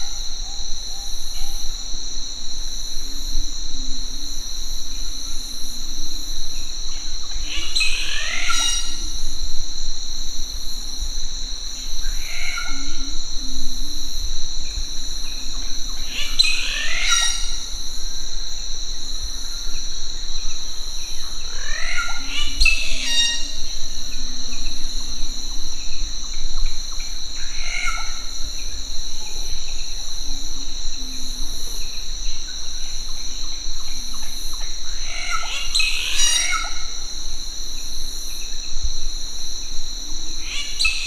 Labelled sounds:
Spangled Drongo (Dicrurus bracteatus)
- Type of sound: call